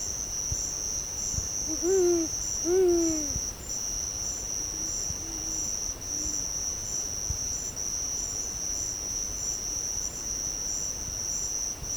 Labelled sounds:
Great Horned Owl (Bubo virginianus)
- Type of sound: song